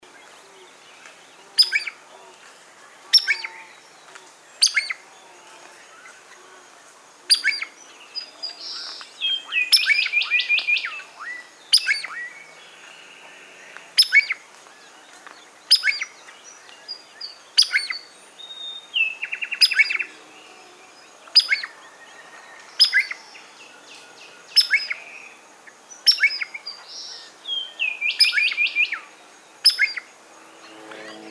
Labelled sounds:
Groove-billed Ani (Crotophaga sulcirostris)
- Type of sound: call
- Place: La Paz, Departamento de La Paz, Honduras
- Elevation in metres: 600
- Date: 2020-07-18 08:30
- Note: Grabado con Olympus LS-P4 conectada a un micrófono Sennheiser ME66/K6 y un windshield Auray WSS-2122 en el hotspot de ebird "Lagunas de oxidación"